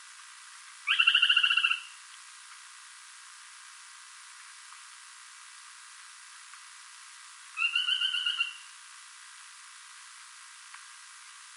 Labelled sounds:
Narino Tapaculo (Scytalopus vicinior)